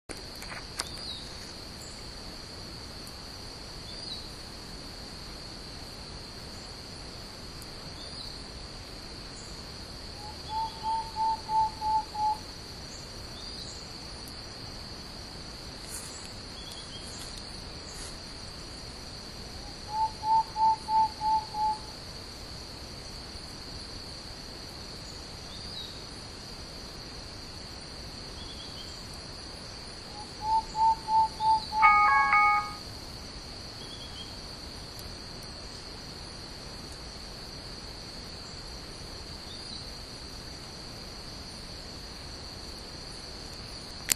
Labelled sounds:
Thrush-like Antpitta (Myrmothera campanisona)
- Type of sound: call
- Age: adult
- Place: Guamal-Meta, Colombia
- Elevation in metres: 755
- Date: 2020-03-14 15:30